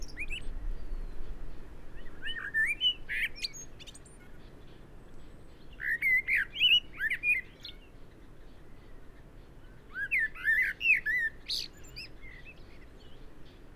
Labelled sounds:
Common Blackbird (Turdus merula)
- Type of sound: song
- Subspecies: merula
- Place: Ryedale District, (near West Lutton), North Yorkshire, England, United Kingdom
- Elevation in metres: 90
- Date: 2019-04-09 05:33